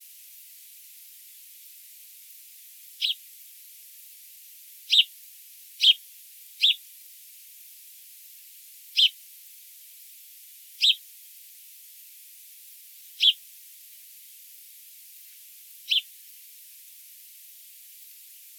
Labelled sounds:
House Sparrow (Passer domesticus)
- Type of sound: call
- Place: Michelbouch, Luxembourg
- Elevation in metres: 360
- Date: 2013-08-29 15:30
- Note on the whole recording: bird perched on a tree near a corn field